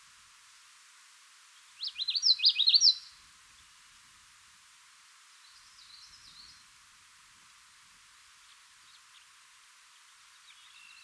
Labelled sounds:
Common Yellowthroat (Geothlypis trichas)
- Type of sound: song